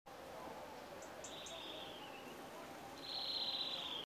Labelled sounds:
Iraq Babbler (Argya altirostris)
- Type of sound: call
- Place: Altun Kopri, Kirkuk Governorate, Iraq
- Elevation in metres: 260
- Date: 2017-01-20 10:00
- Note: Birds foraging in reeds. Robin in background